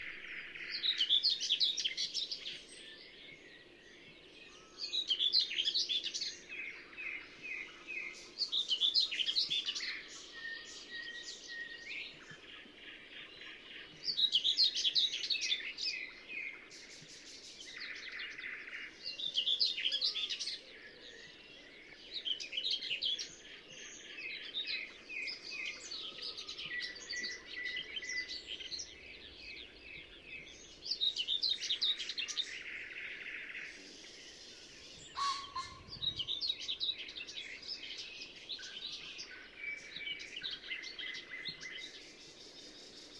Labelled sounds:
Common Whitethroat (Curruca communis)
- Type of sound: song
- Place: Sweden Sandemar, Sweden
- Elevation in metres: 15
- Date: 2012-05-22